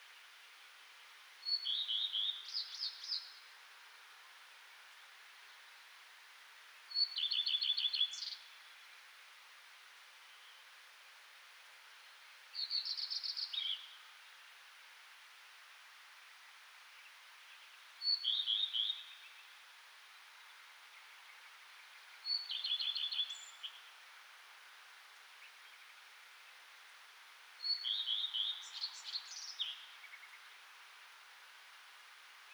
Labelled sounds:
Common Redstart (Phoenicurus phoenicurus)
- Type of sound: song
- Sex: male
- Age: adult
- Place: Châlons-en-Champagne, Marne, Grand Est, France
- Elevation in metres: 80
- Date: 2020-05-02 04:30